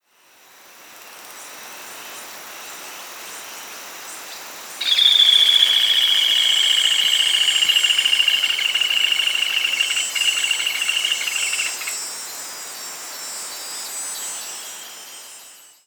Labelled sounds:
Russet-crowned Crake (Rufirallus viridis)
- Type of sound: song
- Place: Kourou, piste de la Montagne Plomb, French Guiana
- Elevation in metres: 10
- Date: 2020-01-13 13:00